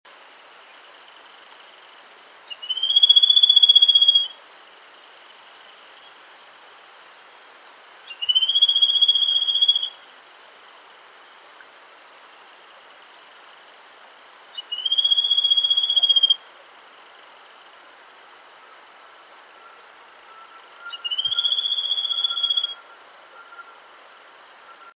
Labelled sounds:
Trilling Gnatwren (Ramphocaenus melanurus)
- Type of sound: song
- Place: Hotel Valle Escondido, Costa Rica
- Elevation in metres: 400
- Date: 2002-07-20